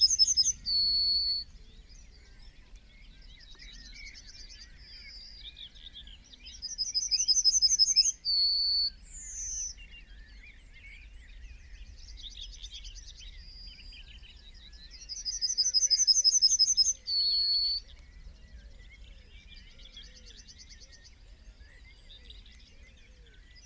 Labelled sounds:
Yellowhammer (Emberiza citrinella)